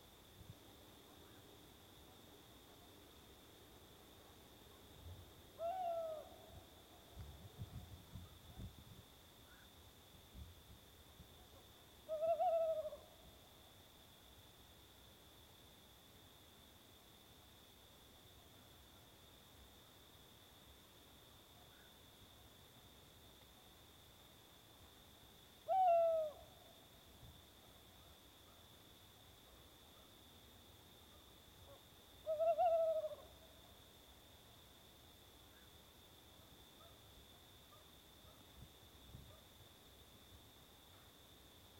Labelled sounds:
Tawny Owl (Strix aluco)
- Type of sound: song